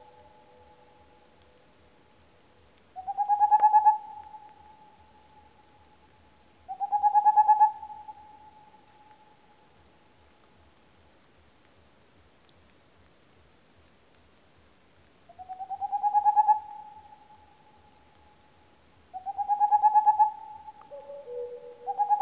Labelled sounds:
Boreal Owl (Aegolius funereus)
- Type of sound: song